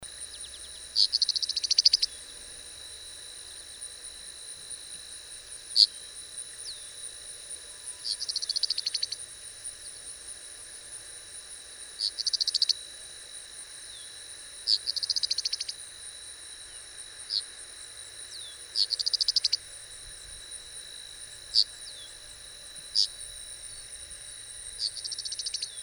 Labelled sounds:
Eastern Meadowlark (Sturnella magna)
- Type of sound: call
- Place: Spindletop Farm, United States
- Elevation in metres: 280
- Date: 2016-07-12 08:00
- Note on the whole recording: Calling perched at ground level, in the middle of a field. Editing: High-pass filter, Some amplification Equipment: Olympus WS-822 digital recorder with Wildtronics Mono amplified parabolic microphone